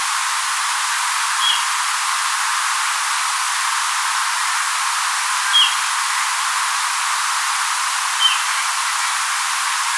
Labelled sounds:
Little Ringed Plover (Charadrius dubius)
- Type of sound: flight call
- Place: Amersfoort, Amersfoort, Utrecht, Netherlands
- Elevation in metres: 10
- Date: 2019-05-06 23:10